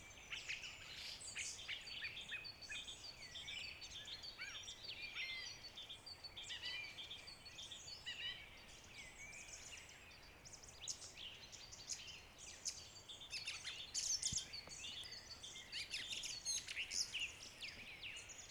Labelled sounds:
Song Thrush (Turdus philomelos)
- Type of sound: song
- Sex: male
- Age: adult
- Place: Horné Orešany, Trnava, Trnavský kraj, Slovakia
- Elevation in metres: 280
- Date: 2022-03-19 17:45
- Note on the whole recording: semi-open landscape, the edge of the forest, cold, no wind, sunset